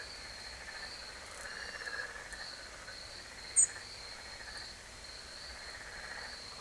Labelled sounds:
Spotted Flycatcher (Muscicapa striata)
- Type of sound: nocturnal flight call
- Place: Guerfand, Saône-et-Loire, Bourgogne-Franche-Comté, France
- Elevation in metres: 200
- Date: 2020-06-15 03:00
- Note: high pitch call, late bird